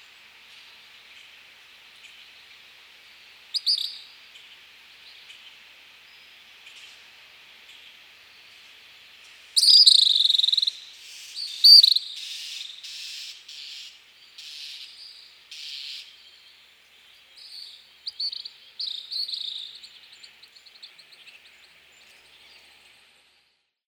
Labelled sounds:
Grey Kingbird (Tyrannus dominicensis)